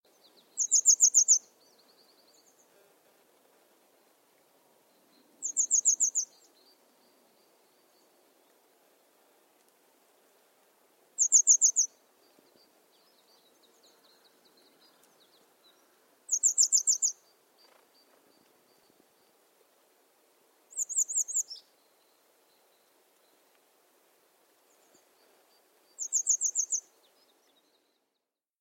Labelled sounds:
Grey Wagtail (Motacilla cinerea)
- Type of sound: song
- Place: Radelfingen, Aarberg, Bern, Switzerland
- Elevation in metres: 460
- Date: 2018-03-23 11:00